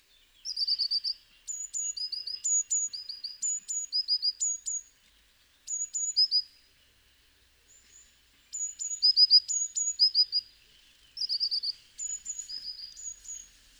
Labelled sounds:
Eurasian Blue Tit (Cyanistes caeruleus)
- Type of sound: song
- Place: Saint-Bauzille-de-Putois, Hérault, Occitanie, France
- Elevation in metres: 170
- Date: 2019-05-14 09:19